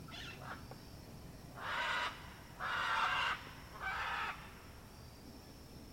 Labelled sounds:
Scarlet Macaw (Ara macao)
- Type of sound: song
- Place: Feijó, Acre - Gleba Afluente, Brazil
- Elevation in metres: 220
- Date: 2017-08-20 05:35